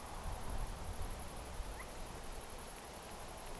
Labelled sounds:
Spotted Crake (Porzana porzana)
- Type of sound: flight call, nocturnal flight call
- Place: Villers-le-Château, Marne, Grand Est, France
- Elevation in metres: 130
- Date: 2020-08-21 01:30